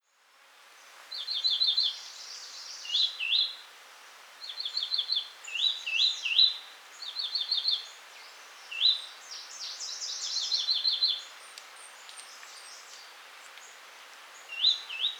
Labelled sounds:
Green Shrike-babbler (Pteruthius xanthochlorus)
- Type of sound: song
- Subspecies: xanthochlorus
- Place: Lalitpur (near Godawari), Bagmati, Central Development Region, Nepal
- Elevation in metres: 2660
- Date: 2023-03-26 11:28
- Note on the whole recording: Same two individuals as XC788638 & XC788645